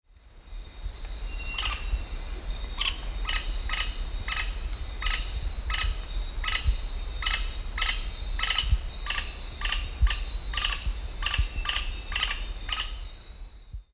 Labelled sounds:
Guayaquil Woodpecker (Campephilus gayaquilensis)
- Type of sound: call
- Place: Esmeraldas: Playa de Oro, village and vicinity, Río Santiago, Ecuador
- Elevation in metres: 130
- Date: 1997-06-05
- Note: Moore et al. 2013: Bird Sounds of Ecuador DVD Immature and 2 adults